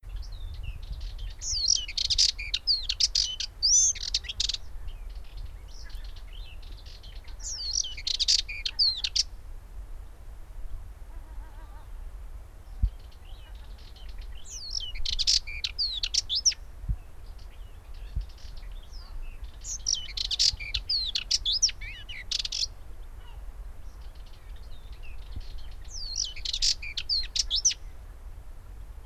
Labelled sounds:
Sardinian Warbler (Curruca melanocephala)
- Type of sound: song
- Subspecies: melanocephala
- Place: Carloforte, Provincia di Carbonia-Iglesias, Sardegna, Italy
- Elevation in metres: 20
- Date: 2017-05-10 19:30
- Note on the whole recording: two birds countersinging